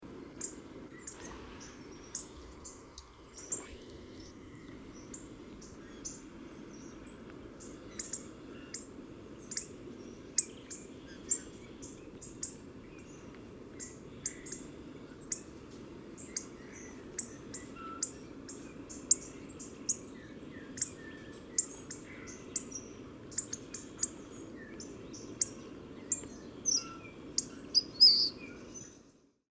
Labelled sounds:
Hawfinch (Coccothraustes coccothraustes)
- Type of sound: song
- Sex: female, male
- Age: adult
- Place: Helgøya, Ringsaker, Hedmark, Norway
- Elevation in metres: 280
- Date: 2021-03-03 12:37